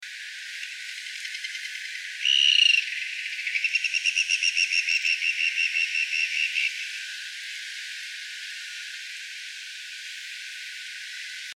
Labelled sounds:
Red-billed Tropicbird (Phaethon aethereus)
- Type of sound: song
- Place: Fernando de Noronha, Fernando de Noronha, Pernambuco, Brazil
- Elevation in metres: 50
- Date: 2015-11-09 10:00